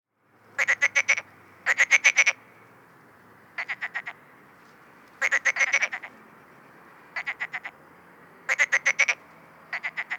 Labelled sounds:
Marsh Frog (Pelophylax ridibundus)
- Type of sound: advertisement call
- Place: Saint-Marcel-Campes, Tarn, Occitanie, France
- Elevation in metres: 170
- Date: 2024-03-23 21:35